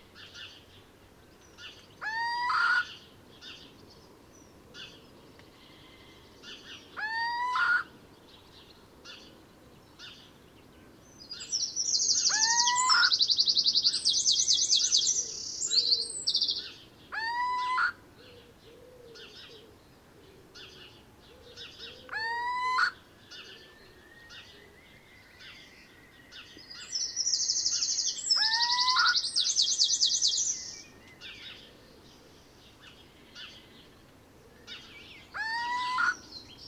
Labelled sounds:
Little Owl (Athene noctua)